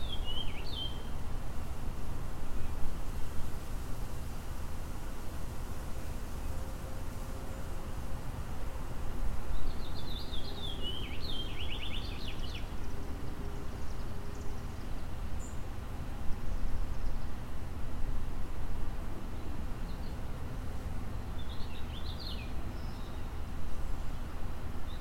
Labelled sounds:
House Finch (Haemorhous mexicanus)
- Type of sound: song